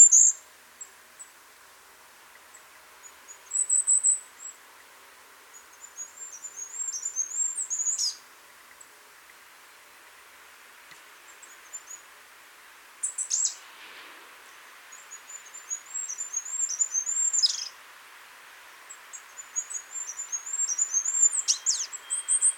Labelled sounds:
Goldcrest (Regulus regulus)
- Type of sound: song